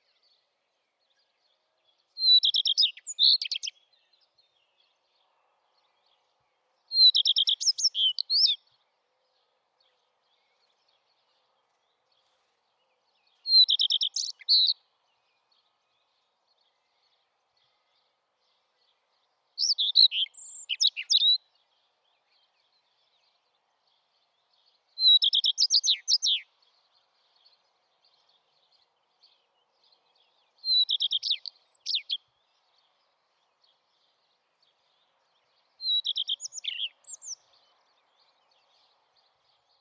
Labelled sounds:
Common Redstart (Phoenicurus phoenicurus)
- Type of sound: song